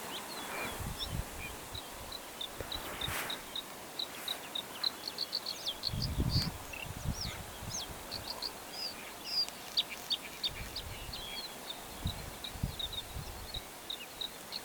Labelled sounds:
Bluethroat (Luscinia svecica)
- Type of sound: song